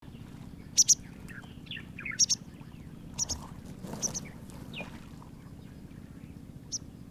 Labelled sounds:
White Wagtail (Motacilla alba)
- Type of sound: flight call
- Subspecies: leucopsis
- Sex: male
- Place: “ Near Cixi” Hangzhou Bay Wetlands Centre, China
- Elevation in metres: 3
- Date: 2011-10-08 9:00